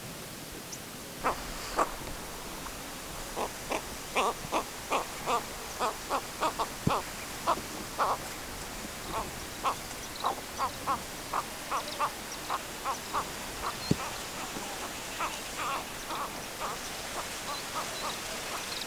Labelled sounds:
Western Cattle Egret (Bubulcus ibis)
- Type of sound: call
- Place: Kilombero river (sailing on the river), near Ifakara bridge, Ulanga, Morogoro Region, Tanzania
- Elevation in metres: 245
- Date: 2019-07-25 14:12